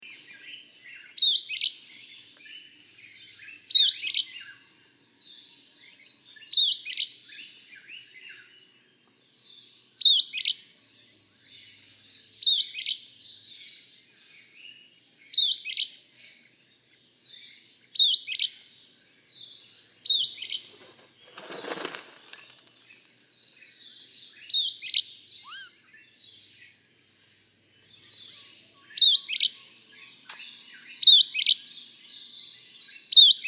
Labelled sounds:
Sulphur-bellied Flycatcher (Myiodynastes luteiventris)
- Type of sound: dawn song
- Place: Minas Nuevas, Álamos, Sonora, Mexico
- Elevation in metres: 400
- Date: 2019-07-22 05:23
- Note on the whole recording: Arroyo Aguamarina; individual no 2 of two recorded